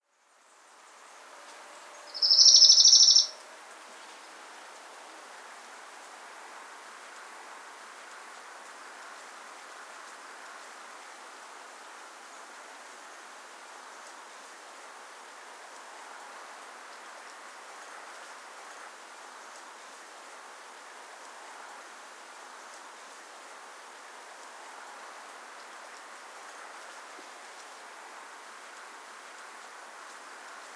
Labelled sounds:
Orange-crowned Warbler (Leiothlypis celata)
- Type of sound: song
- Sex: male
- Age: adult
- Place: South Bay Blvd Mountain Bike Trails (near Morro Bay), San Luis Obispo County, California, United States
- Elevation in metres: 0
- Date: 2022-05-13 17:10
- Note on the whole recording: (Röde Video Mic ME, iPhone 11 Voice Record Pro, 96 kHz, 24 bit rate)